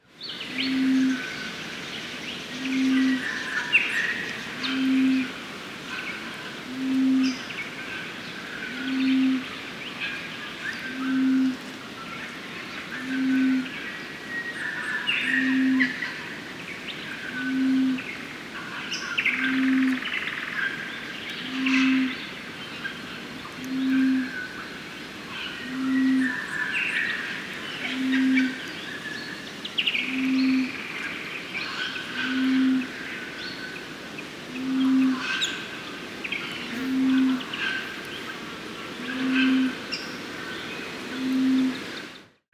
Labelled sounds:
Common Bronzewing (Phaps chalcoptera)
- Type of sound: call
- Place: Chiltern Box-Ironbark National Park (near Chiltern), Victoria, Australia
- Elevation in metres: 240
- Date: 2013-10-20 08:00